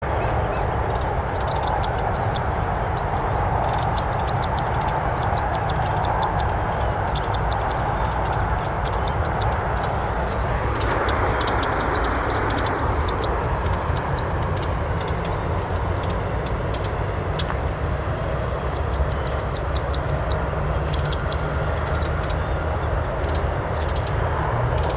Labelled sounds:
Zitting Cisticola (Cisticola juncidis)
- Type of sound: flight call
- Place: Tambon Hua Hin, Amphoe Hua Hin, Chang Wat Prachuap Khiri Khan, Thailand
- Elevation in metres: 10
- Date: 2016-01-20 09:00